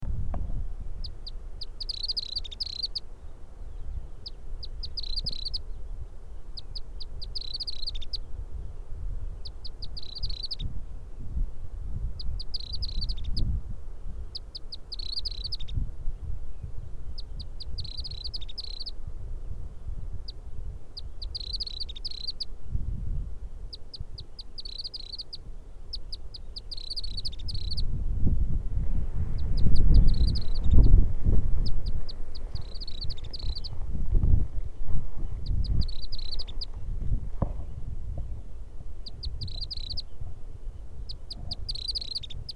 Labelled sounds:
Buff-winged Cinclodes (Cinclodes fuscus)
- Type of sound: song
- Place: Estancia Cristina (P.N. Los Glaciares), Santa Cruz, Argentina
- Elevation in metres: 180
- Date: 2017-12-11 00:00